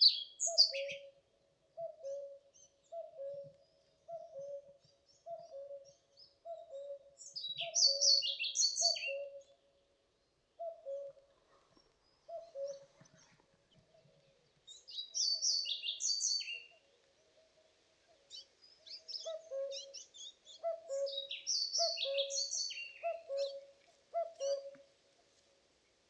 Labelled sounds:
Common Cuckoo (Cuculus canorus)
- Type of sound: song